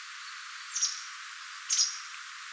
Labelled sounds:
White Wagtail (Motacilla alba)
- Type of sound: call
- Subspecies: baicalensis
- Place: Rechka Mishiha village at Baikal Ringing Station, Tankhoy, Irkutsk, Russian Federation
- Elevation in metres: 461
- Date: 2018-05-26 06:35